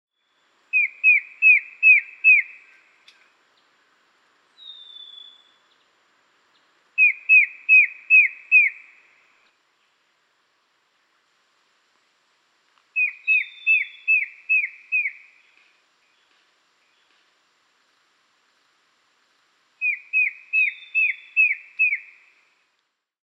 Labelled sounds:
Black-headed Antbird (Percnostola rufifrons)
- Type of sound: song
- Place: Mozeskreek area, W Suriname, Suriname
- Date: 2014-03-13 08:45